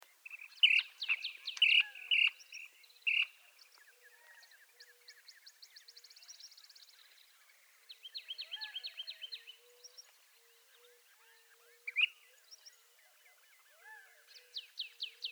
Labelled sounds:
Ash-throated Flycatcher (Myiarchus cinerascens)
- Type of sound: call
- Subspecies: cinerascens
- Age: adult
- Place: Leslie Canyon National Wildlife Refuge, Cochise County, Arizona, United States
- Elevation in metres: 1400
- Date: 2020-05-21 05:31